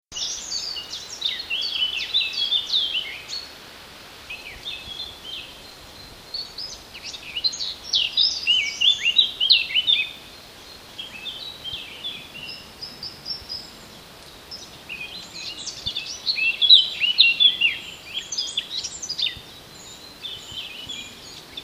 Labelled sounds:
Eurasian Blackcap (Sylvia atricapilla)
- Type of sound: Running water near the trail, song
- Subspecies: atricapilla
- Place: Biscarrosse, Landes forest, Aquitaine, France
- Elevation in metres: 20
- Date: 2013-05-05 15:30
- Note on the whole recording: Sounds coming from small willow trees. Two birds, one very close to us and singing, and a distant second bird uttering the same phrase, as a response. Maybe a pair?